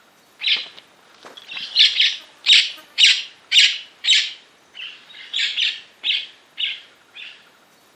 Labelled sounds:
Scaly-headed Parrot (Pionus maximiliani)
- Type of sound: flight call
- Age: adult
- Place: Botumirim, Minas Gerais, Brazil
- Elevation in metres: 950
- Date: 2020-01-13 17:42